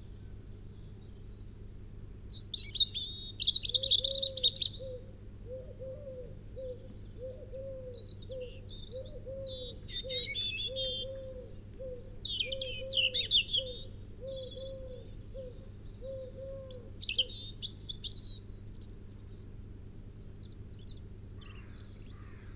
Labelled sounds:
European Robin (Erithacus rubecula)
- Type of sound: song